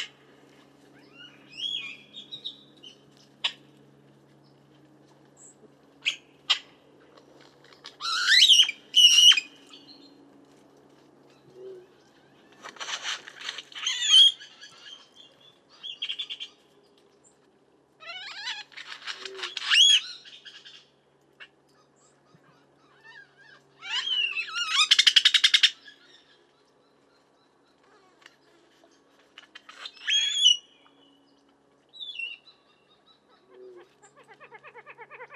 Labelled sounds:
Great-tailed Grackle (Quiscalus mexicanus)